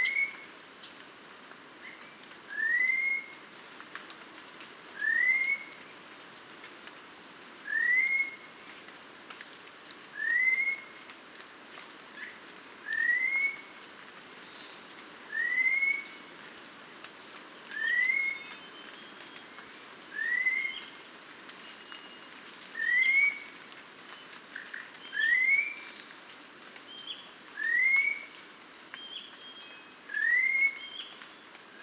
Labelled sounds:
Ruddy-capped Nightingale-Thrush (Catharus frantzii)
- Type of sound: call